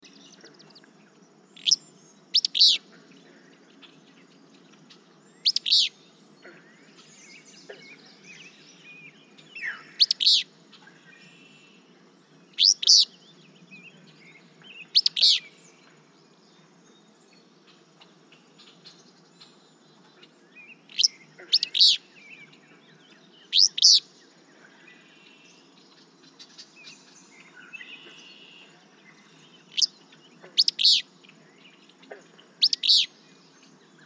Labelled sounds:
Willow Flycatcher (Empidonax traillii)
- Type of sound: song
- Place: HBHS Hollis, Hillsborough County, New Hampshire, United States
- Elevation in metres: 130
- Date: 2019-07-27 10:00